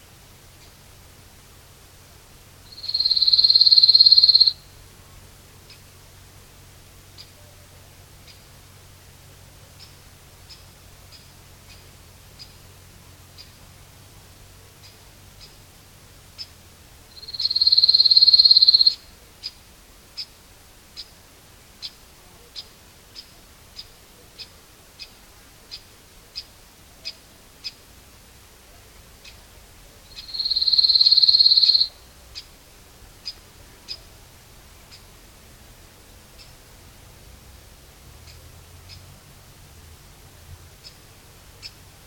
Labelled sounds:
Cirl Bunting (Emberiza cirlus)
- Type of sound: song